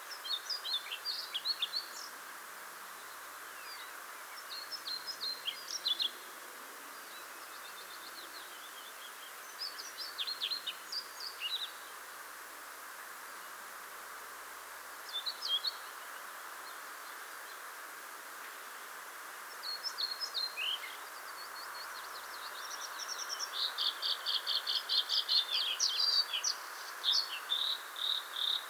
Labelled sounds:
Bluethroat (Luscinia svecica)
- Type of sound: song